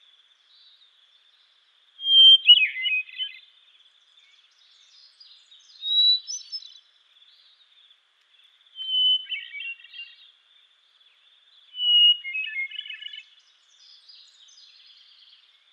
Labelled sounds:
Hermit Thrush (Catharus guttatus)